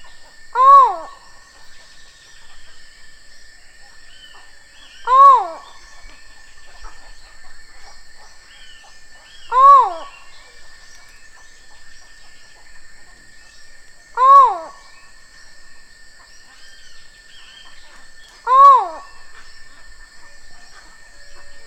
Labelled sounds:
Collared Forest Falcon (Micrastur semitorquatus)
- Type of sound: song